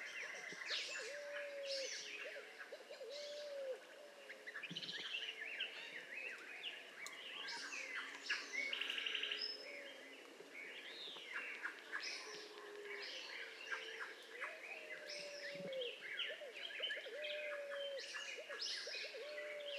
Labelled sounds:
Red-billed Pigeon (Patagioenas flavirostris)
- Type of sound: song